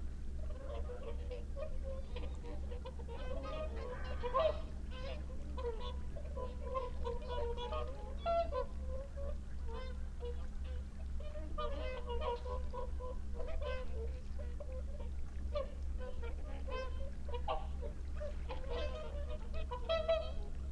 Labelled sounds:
Whooper Swan (Cygnus cygnus)